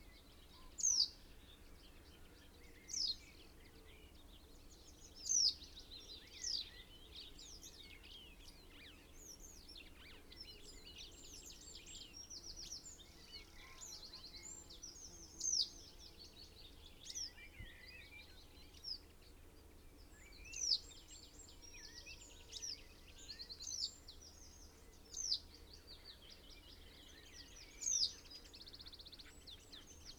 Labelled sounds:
Western Yellow Wagtail (Motacilla flava)